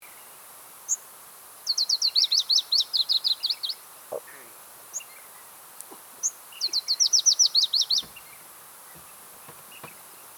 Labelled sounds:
Lucy's Warbler (Leiothlypis luciae)
- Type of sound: call, dawn song, song
- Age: adult
- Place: Planet Ranch, La Paz County, Arizona, United States
- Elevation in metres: 180
- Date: 2022-04-15 05:30
- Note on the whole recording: About 5m away in desert edge of riparian area